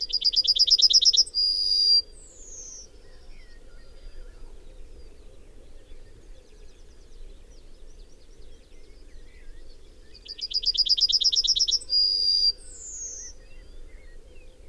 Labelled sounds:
Yellowhammer (Emberiza citrinella)
- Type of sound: song